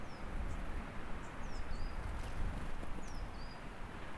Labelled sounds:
Coal Tit (Periparus ater)
- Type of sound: call
- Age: adult
- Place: Isle of Rum, Scotland, United Kingdom
- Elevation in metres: 10
- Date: 2021-01-31 10:37